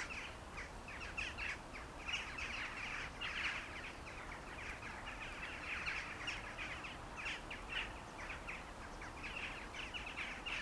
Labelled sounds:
Western Jackdaw (Coloeus monedula)
- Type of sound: call